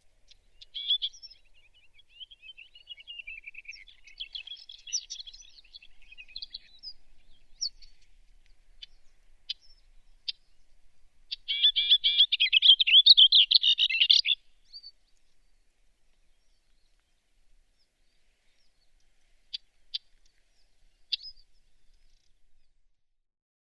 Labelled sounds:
Booted Warbler (Iduna caligata)
- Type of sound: song and call